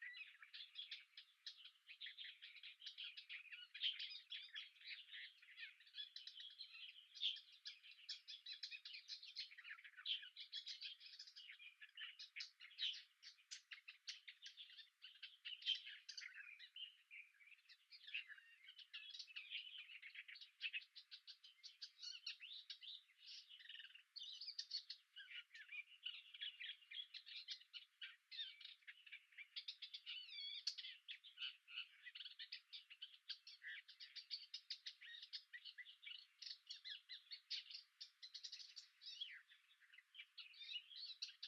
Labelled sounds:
Thick-billed Warbler (Arundinax aedon)
- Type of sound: subsong